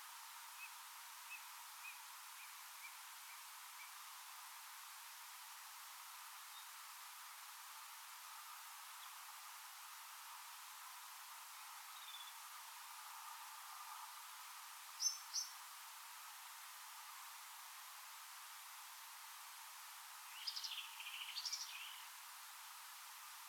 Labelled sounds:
Common Blackbird (Turdus merula)